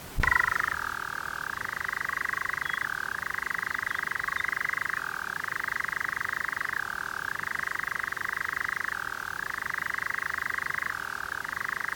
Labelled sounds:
European Nightjar (Caprimulgus europaeus)
- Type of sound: song
- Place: Rheden, Rheden, Gelderland, Netherlands
- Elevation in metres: 80
- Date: 1992-07-03 23:00